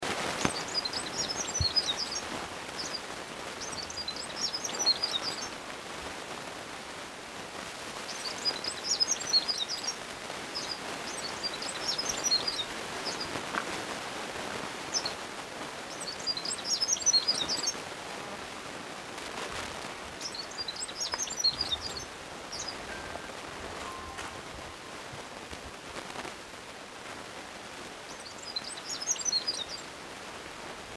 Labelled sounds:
Tepui Wren (Troglodytes rufulus)
- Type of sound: song
- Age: adult
- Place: Uiramutã, State of Roraima, Brazil
- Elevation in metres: 1600
- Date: 2019-12-11 07:00